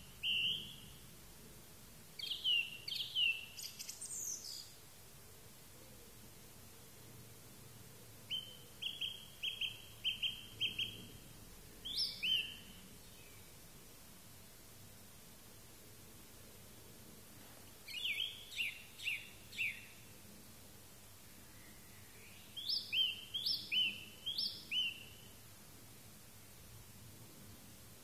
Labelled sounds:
Song Thrush (Turdus philomelos)
- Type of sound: song